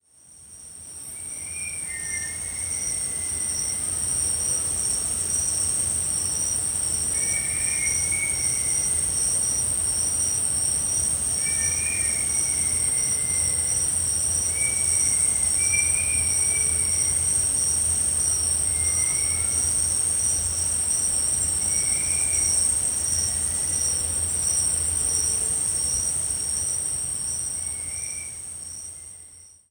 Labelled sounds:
Little Tinamou (Crypturellus soui)
- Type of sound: song
- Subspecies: albigularis
- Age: adult
- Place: Alter do chão, Santarém, Pará, Brazil
- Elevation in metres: 40
- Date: 2018-11-06 18:33